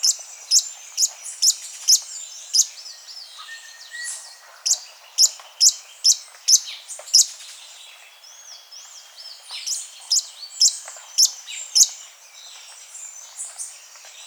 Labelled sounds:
Brown Violetear (Colibri delphinae)
- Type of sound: song
- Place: Septimo Paraiso, Mindo, Pichincha, Ecuador
- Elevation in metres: 1400
- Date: 2017-09-22 06:30